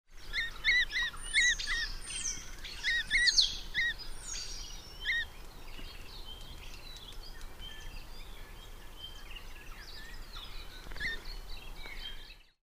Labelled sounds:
Forty-spotted Pardalote (Pardalotus quadragintus)
- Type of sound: call
- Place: Missionary Road, North Bruny, Tasmania, Australia
- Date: 2023-10-30 12:00